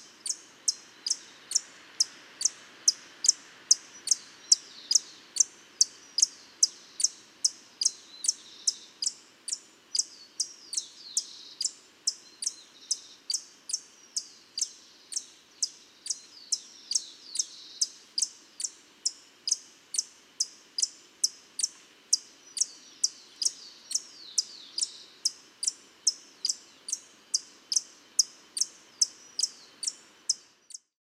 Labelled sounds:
Lesser Violetear (Colibri cyanotus)
- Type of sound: song